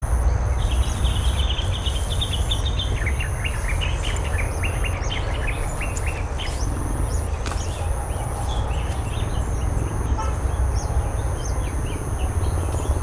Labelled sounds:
White-browed Bulbul (Pycnonotus luteolus)
- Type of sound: song
- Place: Bardez (near Calangute), North Goa, Goa, India
- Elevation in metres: 10
- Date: 2014-11-11 10:00